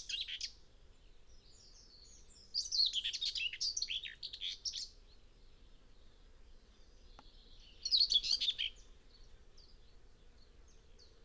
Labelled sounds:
Common Whitethroat (Curruca communis)
- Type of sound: song